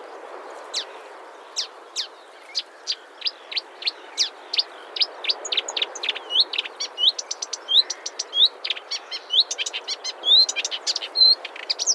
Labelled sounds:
Marsh Warbler (Acrocephalus palustris)
- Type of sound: song